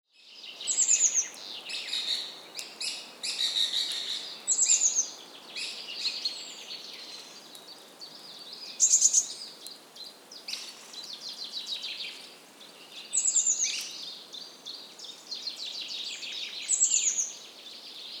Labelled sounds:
Eurasian Blue Tit (Cyanistes caeruleus)
- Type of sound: call
- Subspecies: raddei
- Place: Darkesh, Maneh Va Samalqan, North Khorasan Province, Iran
- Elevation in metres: 1600
- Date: 2022-04-30 09:50